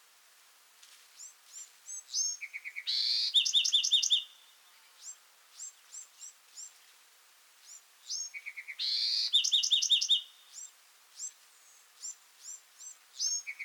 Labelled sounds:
Bewick's Wren (Thryomanes bewickii)
- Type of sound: song